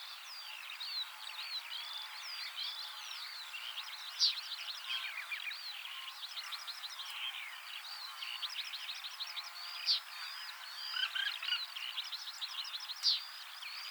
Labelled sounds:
Song Thrush (Turdus philomelos)